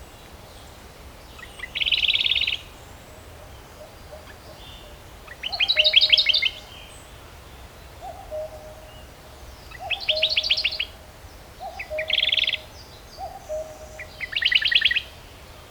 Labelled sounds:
Radde's Warbler (Phylloscopus schwarzi)
- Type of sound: song